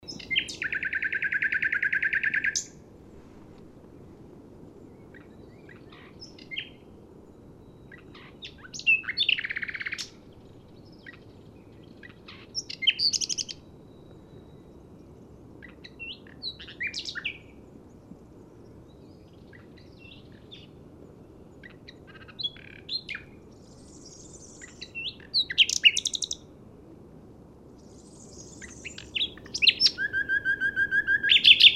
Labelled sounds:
Common Nightingale (Luscinia megarhynchos)
- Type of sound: song
- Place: Sant Salvador de les Espases, Spain
- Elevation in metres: 260
- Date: 2017-05-02 08:30